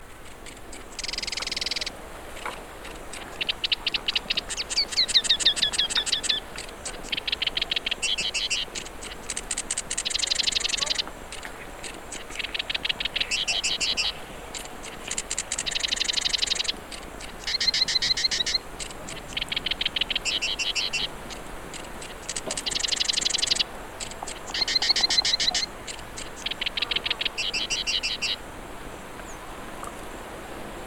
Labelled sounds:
Grass Wren (Cistothorus platensis)
- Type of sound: song
- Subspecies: alticola
- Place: Macarao NP, SW entrance, Miranda, Venezuela
- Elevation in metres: 1400
- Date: 1996-06-29 12:00
- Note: ID certainty 100%. (Archiv. tape 45 side A track 15 seq. A)